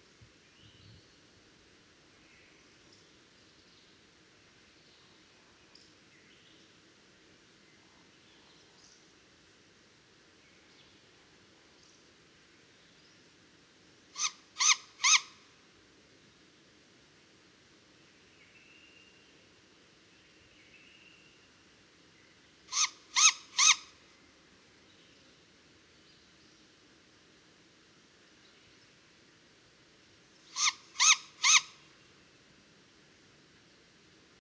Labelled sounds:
Great Grey Owl (Strix nebulosa)